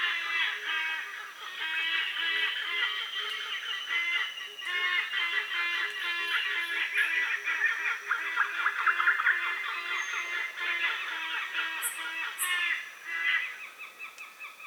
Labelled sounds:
Yellow-casqued Hornbill (Ceratogymna elata)